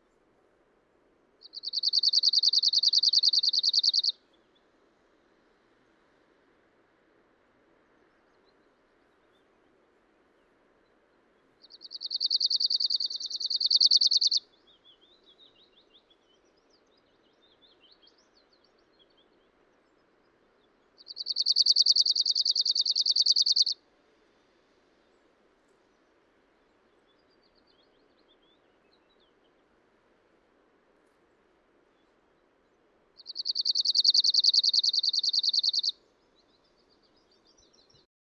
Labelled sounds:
Arctic Warbler (Phylloscopus borealis)
- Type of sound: song